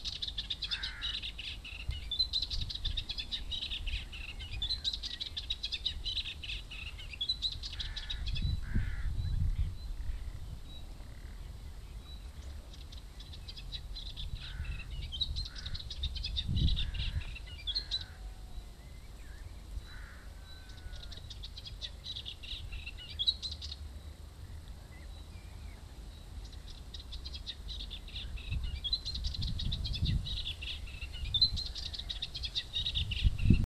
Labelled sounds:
Eastern Olivaceous Warbler (Iduna pallida)
- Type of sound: song